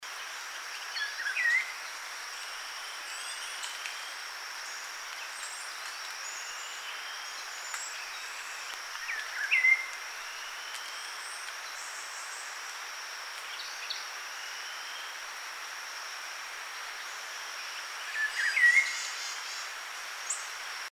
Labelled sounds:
Philippine Oriole (Oriolus steerii)
- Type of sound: song
- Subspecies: samarensis
- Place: Ulot River, Paranas, Samar National Park, Eastern Visayas, Philippines
- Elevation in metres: 140
- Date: 2020-02-26 09:35